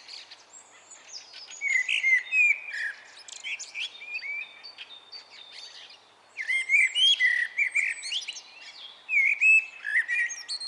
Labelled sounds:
Common Blackbird (Turdus merula)
- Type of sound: song